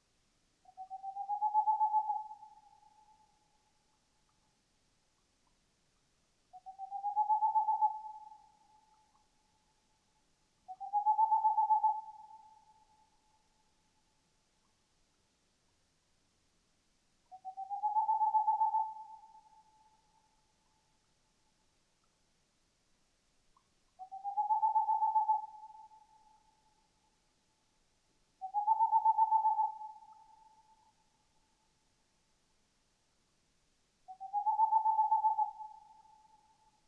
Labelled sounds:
Boreal Owl (Aegolius funereus)
- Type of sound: song